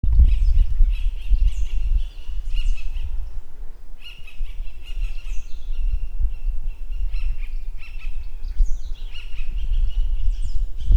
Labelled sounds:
Roadside Hawk (Rupornis magnirostris)
- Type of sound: call
- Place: The Lodge at Pico Bonito, Honduras
- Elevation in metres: 360
- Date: 2014-10-15 10:30